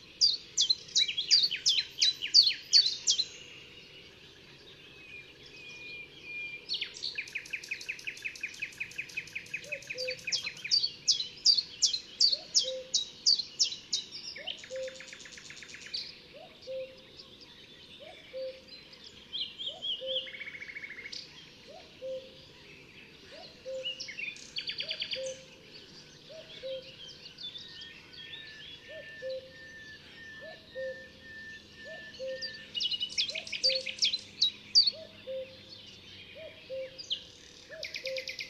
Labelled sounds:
Common Chiffchaff (Phylloscopus collybita)
- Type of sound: song